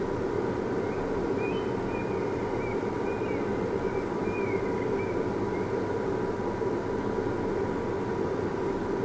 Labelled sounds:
Eurasian Stone-curlew (Burhinus oedicnemus)
- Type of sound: nocturnal flight call
- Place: Grabels, Hérault, Occitanie, France
- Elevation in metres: 100
- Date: 2021-03-14 01:30